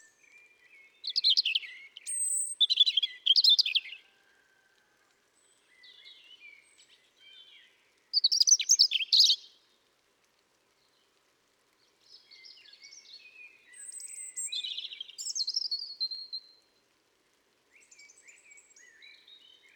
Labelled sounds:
European Robin (Erithacus rubecula)
- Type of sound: song